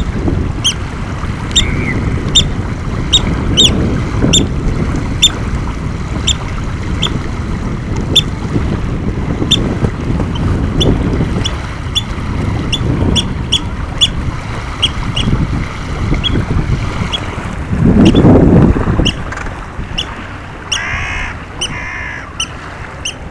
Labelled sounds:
Eurasian Oystercatcher (Haematopus ostralegus)